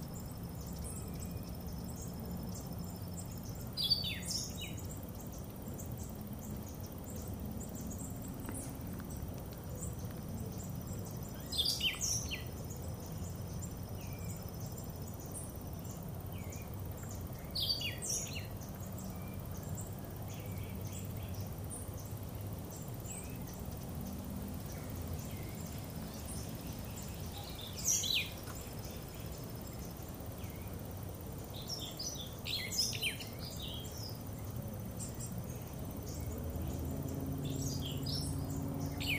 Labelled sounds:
Orange-billed Nightingale-Thrush (Catharus aurantiirostris)